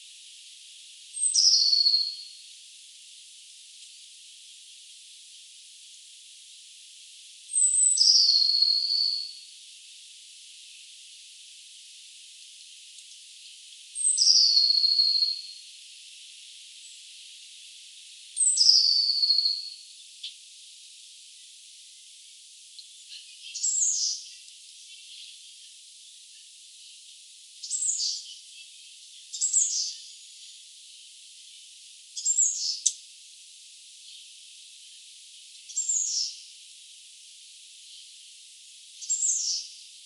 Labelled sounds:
Eurasian Blue Tit (Cyanistes caeruleus)
- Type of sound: song